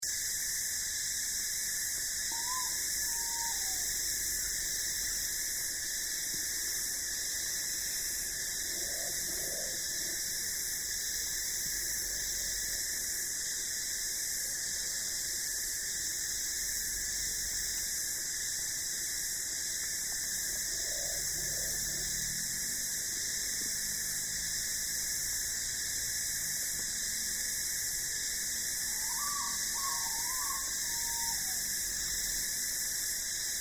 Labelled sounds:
Sula Pitta (Erythropitta dohertyi)
- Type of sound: song
- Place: north of Kawalu, Peleng (site 1), Indonesia
- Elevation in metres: 60
- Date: 2011-06-25 07:35
- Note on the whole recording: 'Sula Pitta'. The taxonomy of the erythrogaster group may need revision - more than one species may be involved. Vocalisations differ more between taxa currently included in E. erythrogaster than they do between, for example, the recently split 'banded' pittas of the Greater Sunda region. There are two individuals giving a typical song phrase on this track